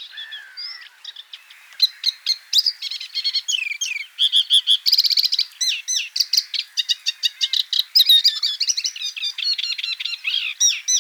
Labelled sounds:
Moustached Warbler (Acrocephalus melanopogon)
- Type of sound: song